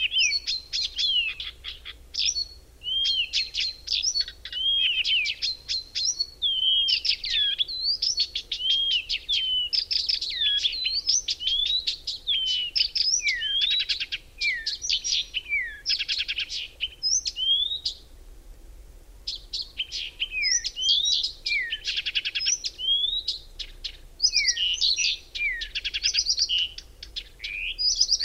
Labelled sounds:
Blyth's Reed Warbler (Acrocephalus dumetorum)